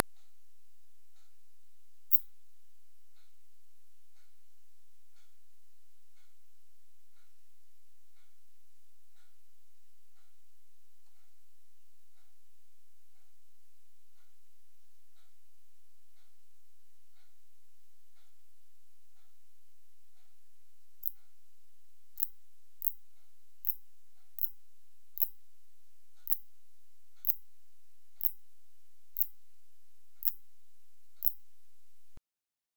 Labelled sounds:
Mediterranean Katydid (Phaneroptera nana)
- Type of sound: ? calling song
- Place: Baden-Württemberg, Heidelberg, 28 vii 2018, coll. Martina Heller, location:, Germany
- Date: 2018-08-01 02:24